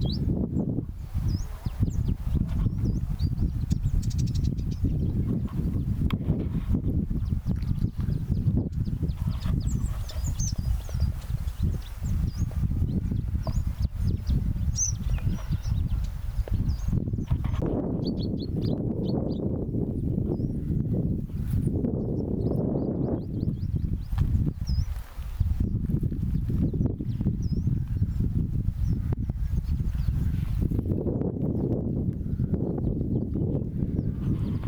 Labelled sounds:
Dusky Sunbird (Cinnyris fuscus)
- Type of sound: call